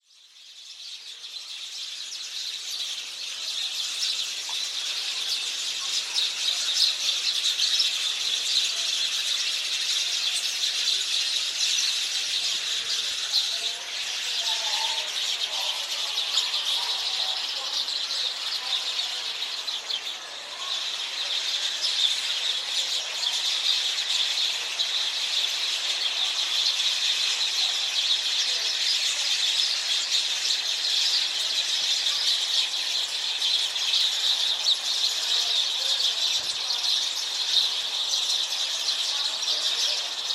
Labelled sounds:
House Sparrow (Passer domesticus)
- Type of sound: A flock of birds in your dorm, call
- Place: Praia de Vila Praia de Âncora, Caminha, Viana do Castelo, Portugal
- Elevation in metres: 0
- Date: 2020-08-22 20:10